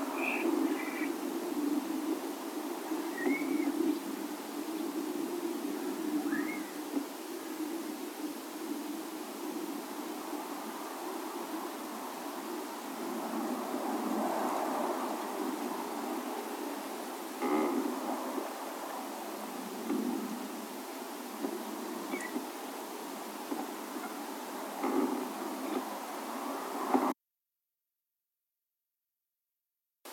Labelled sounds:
Common Starling (Sturnus vulgaris)